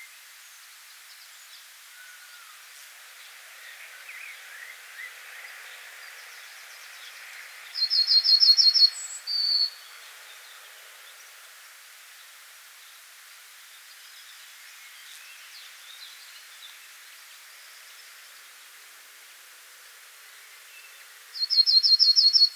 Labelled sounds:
Yellowhammer (Emberiza citrinella)
- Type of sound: song